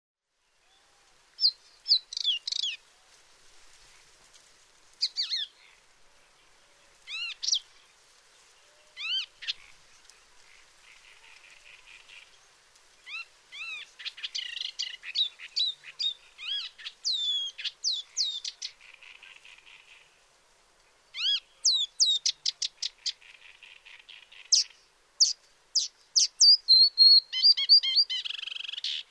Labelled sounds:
Paddyfield Warbler (Acrocephalus agricola)
- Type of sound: song
- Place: Korghalzyn, Kazakhstan
- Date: 2023-05-29 06:00